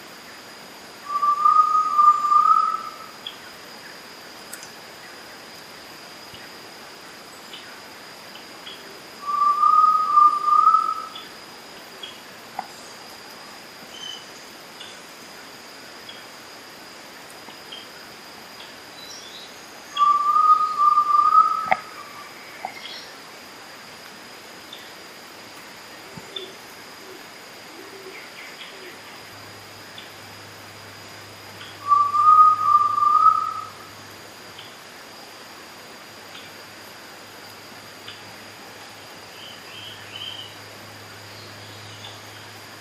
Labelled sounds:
Undulated Tinamou (Crypturellus undulatus)
- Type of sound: song
- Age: adult
- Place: Taquaral de Goiás, Taquaral de Goiás, Goiás, Brazil
- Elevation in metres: 750
- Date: 2022-04-14 7:42